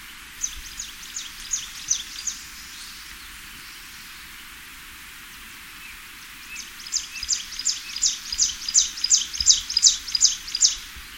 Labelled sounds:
Chinese Leaf Warbler (Phylloscopus yunnanensis)
- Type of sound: song
- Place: Jiuzhaigou, China
- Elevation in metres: 2300
- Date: 2015-05-29 08:30